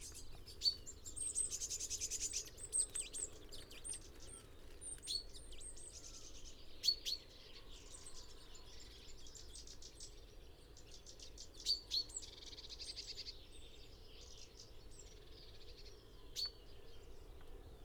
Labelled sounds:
Eurasian Blue Tit (Cyanistes caeruleus)
- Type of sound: call
- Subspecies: obscurus
- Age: adult
- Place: Ryedale District, (near Helperthorpe), North Yorkshire, England, United Kingdom
- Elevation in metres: 80
- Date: 2022-04-13 07:11